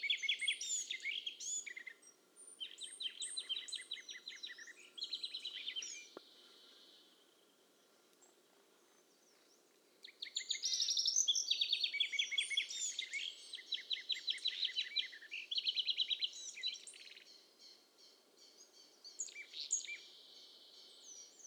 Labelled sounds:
Taiga Flycatcher (Ficedula albicilla)